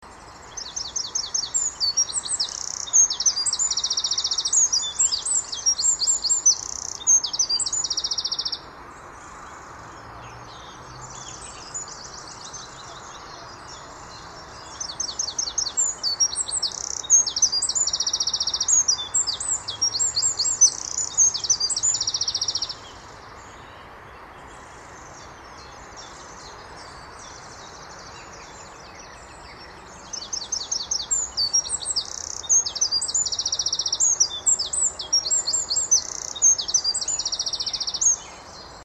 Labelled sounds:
Eurasian Wren (Troglodytes troglodytes)
- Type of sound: song
- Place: Genneper Parken, Eindhoven, Noord-Brabant, Netherlands
- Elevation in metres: 20
- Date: 2020-03-16 06:03